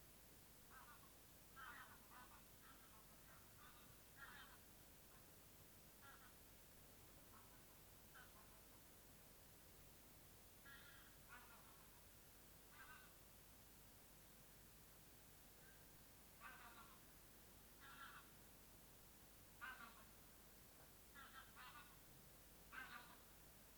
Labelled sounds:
Greylag Goose (Anser anser)
- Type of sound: flight call